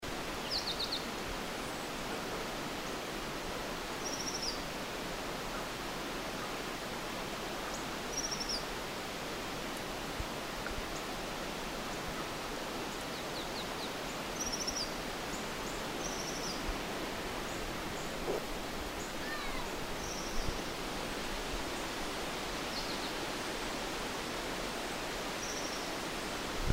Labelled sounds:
Red-hooded Tanager (Piranga rubriceps)
- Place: Jardin, Antioquia, Colombia
- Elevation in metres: 2650
- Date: 2010-11-29 5:10